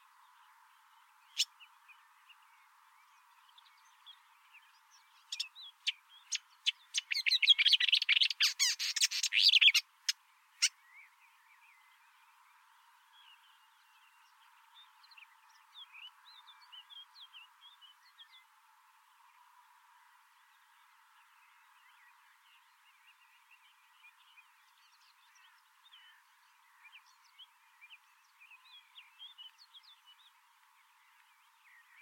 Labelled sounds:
Marsh Warbler (Acrocephalus palustris)
- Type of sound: song